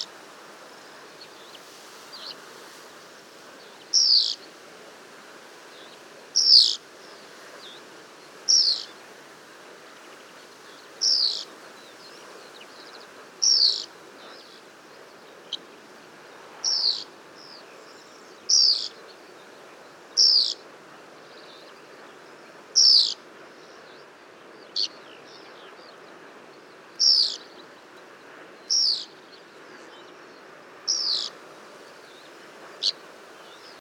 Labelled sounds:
Corn Bunting (Emberiza calandra)
- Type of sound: call